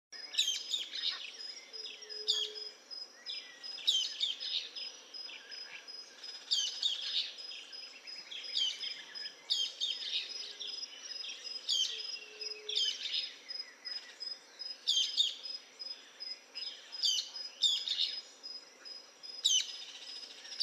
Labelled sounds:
Social Flycatcher (Myiozetetes similis)
- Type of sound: call, dawn song
- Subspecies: hesperis
- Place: Tecuitata (pueblo), Nayarit, Mexico
- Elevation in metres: 500
- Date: 2019-04-28 06:27
- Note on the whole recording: interval shortened at 0:50; 3:03 by 8 minutes, 5:09 by 3 minutes, and 6:34 by 2 minutes; dawn song, then more calls, then a return to dawn song several times, e.g., after 8:30